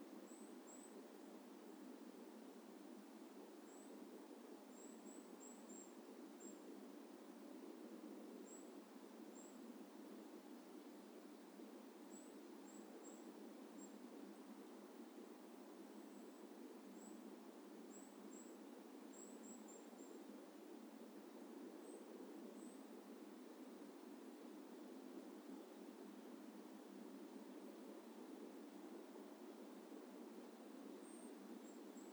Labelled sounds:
Goldcrest (Regulus regulus)
- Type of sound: call